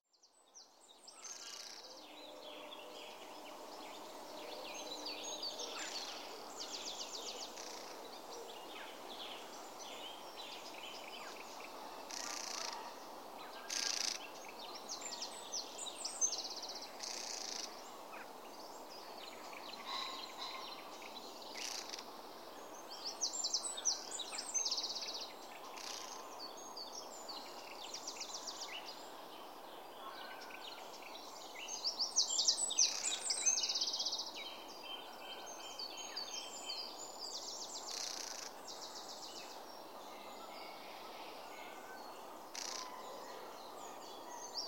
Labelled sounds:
Mistle Thrush (Turdus viscivorus)
- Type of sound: call
- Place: Broadland (near Strumpshaw), Norfolk, England, United Kingdom
- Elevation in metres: 0
- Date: 2017-04-05 09:00